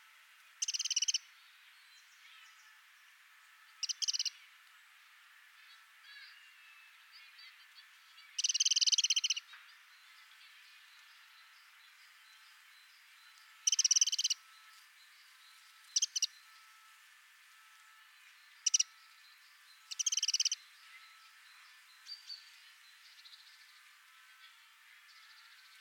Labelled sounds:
Eurasian Wren (Troglodytes troglodytes)
- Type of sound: call